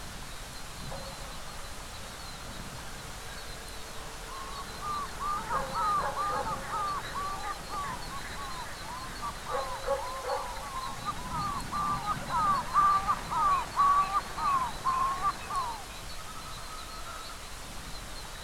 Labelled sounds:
Giant Snipe (Gallinago undulata)
- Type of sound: ID certainty 100%. (Archiv. tape 381 side A track 17 seq. B)